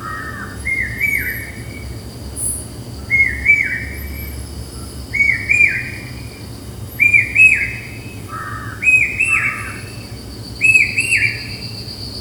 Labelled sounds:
Common Hawk-Cuckoo (Hierococcyx varius)
- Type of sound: call